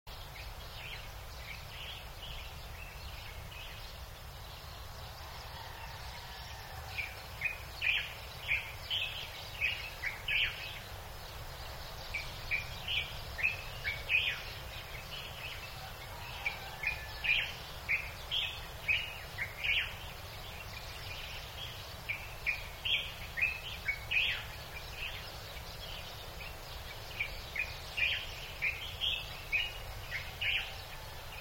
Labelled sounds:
Common Bulbul (Pycnonotus barbatus)
- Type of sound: alarm call
- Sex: female, male
- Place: sidi moussa-oualidia, el jadida, marruecos, Morocco
- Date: 2017-06-19
- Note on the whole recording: El hábitat consiste en un mosaico de pequeñas parecelas de cultivo con cereal y diferentes tipos de verduras. El modo de plantación es tradicional y se emplean pocos productos fitosanitarios. El bulbul vive en las lindes de cañas y ricino que separan los diferentes terrenos y en el escaso arbolado de acacia y eucalipto